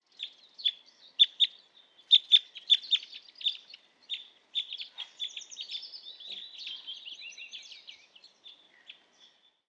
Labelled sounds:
Parrot Crossbill (Loxia pytyopsittacus)
- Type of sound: call
- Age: adult
- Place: Järnäs udde, Nordmaling Municipality, Västerbottens län, Sweden
- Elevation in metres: 10
- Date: 2021-06-20 09:00
- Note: Feeding on Scots pine